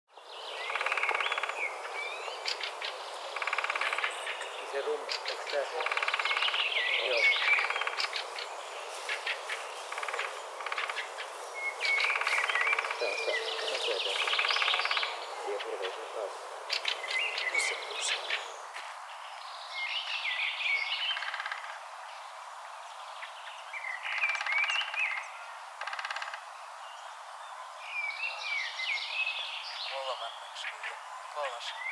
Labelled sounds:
Lesser Spotted Woodpecker (Dryobates minor)
- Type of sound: drumming
- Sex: female
- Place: Matalajärvi, Espoo, Uusimaa, Finland
- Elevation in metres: 30
- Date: 2017-04-23 14:33